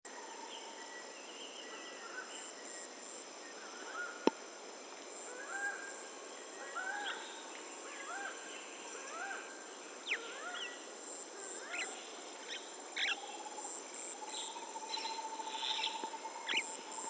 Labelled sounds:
Grey-headed Fish Eagle (Haliaeetus ichthyaetus)
- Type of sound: call, duet
- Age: adult
- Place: Clementi Forest, Singapore
- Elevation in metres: 40
- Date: 2021-10-31 08:00
- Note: 30 minutes after the recording, a large eagle's nest was discovered high in an albizia tree where the call was coming from, but the adult birds were not in the nest by that time. No juvenile was spotted, but possible that it was present in the nest